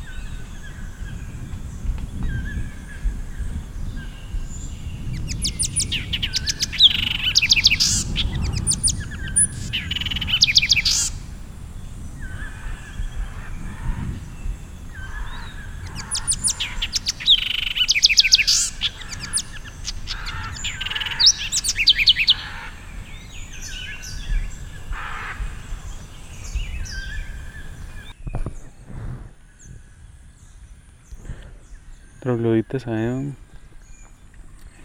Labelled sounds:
House Wren (Troglodytes aedon)
- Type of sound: song